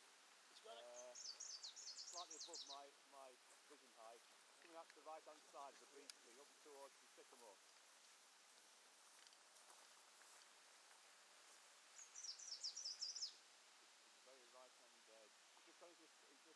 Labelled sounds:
Greenish Warbler (Phylloscopus trochiloides)
- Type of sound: song